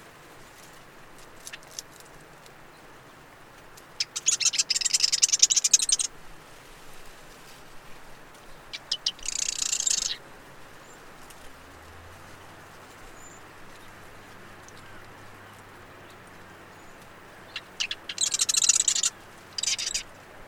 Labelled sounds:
Marsh Wren (Cistothorus palustris)